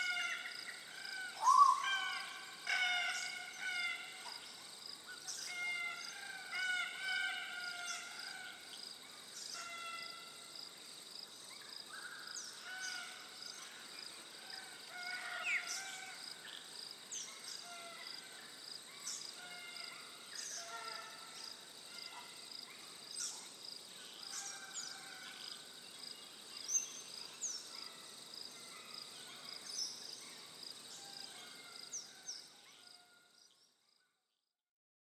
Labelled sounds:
Red-tailed Black Cockatoo (Calyptorhynchus banksii)
- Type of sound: flight call